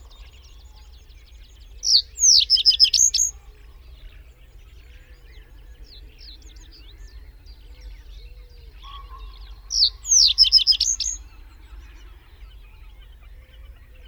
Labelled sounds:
Common Reed Bunting (Emberiza schoeniclus)
- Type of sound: song